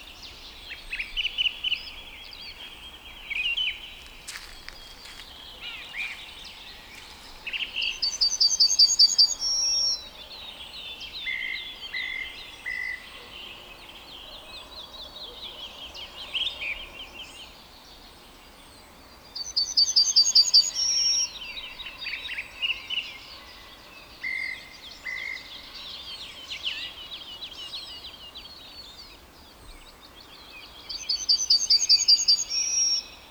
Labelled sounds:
Yellowhammer (Emberiza citrinella)
- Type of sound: song